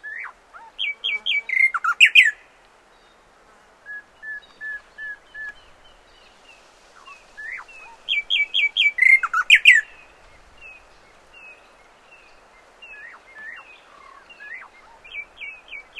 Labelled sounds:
White-browed Robin-Chat (Cossypha heuglini)
- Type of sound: song